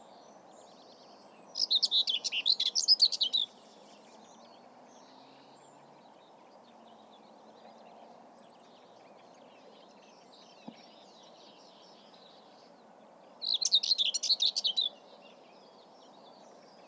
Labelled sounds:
Common Whitethroat (Curruca communis)
- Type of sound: song
- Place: Tendring District (near Wrabness), Essex, England, United Kingdom
- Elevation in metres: 30
- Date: 2017-06-02 07:30
- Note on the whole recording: The bird was in a small tree surrounded by grass, bushes and other small trees. Many thanks to Willem-Pier Vellinga for the ID